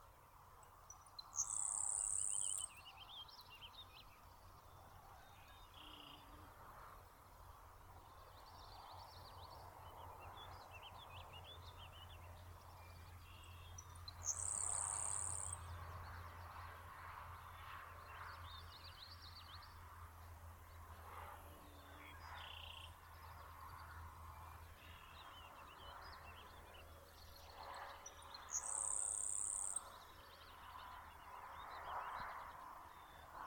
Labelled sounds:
Grasshopper Sparrow (Ammodramus savannarum)
- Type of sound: song
- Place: Sherburne NWR, Sherburne, Minnesota, United States
- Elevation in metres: 300
- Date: 2020-07-04 10:00